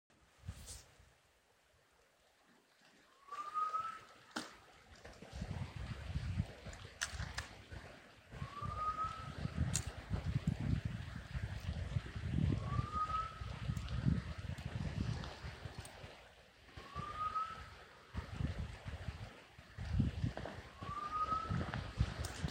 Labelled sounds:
Sichuan Partridge (Arborophila rufipectus)
- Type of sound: call
- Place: Yibin Shi, Sichuan Sheng, China
- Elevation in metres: 1400
- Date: 2019-02-17 09:30